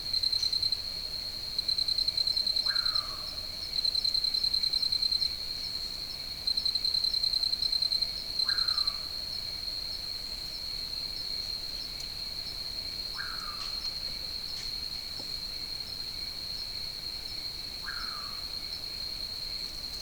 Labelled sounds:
Ocellated Poorwill (Nyctiphrynus ocellatus)
- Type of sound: song